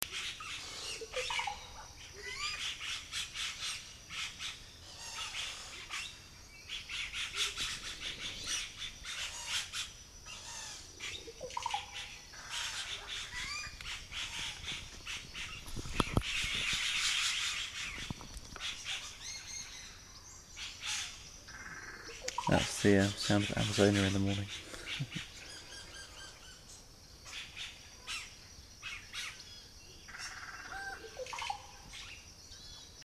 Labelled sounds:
Russet-backed Oropendola (Psarocolius angustifrons)
- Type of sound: song
- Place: Explorer's Inn, Tambopata, Peru
- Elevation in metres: 100